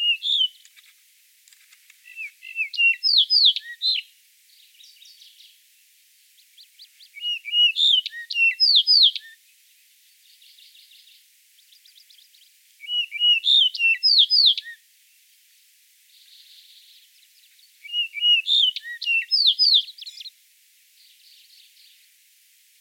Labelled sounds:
Yellow-breasted Bunting (Emberiza aureola)
- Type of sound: song